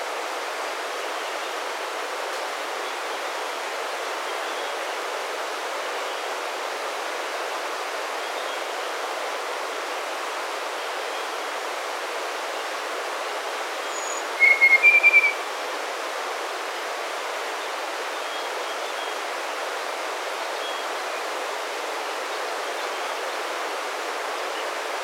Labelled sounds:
Brown-chested Jungle Flycatcher (Cyornis brunneatus)
- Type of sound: song